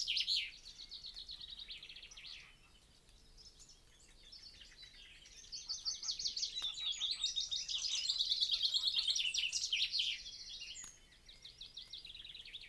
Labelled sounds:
Common Chaffinch (Fringilla coelebs)
- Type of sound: song